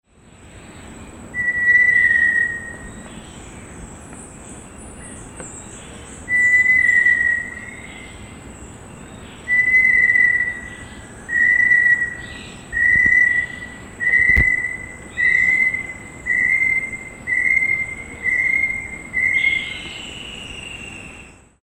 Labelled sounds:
Little Tinamou (Crypturellus soui)
- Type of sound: song
- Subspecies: harterti
- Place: Los Ríos: 'Río Palenque Science Center', Ecuador
- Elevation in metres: 300
- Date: 1998-01-07 8:05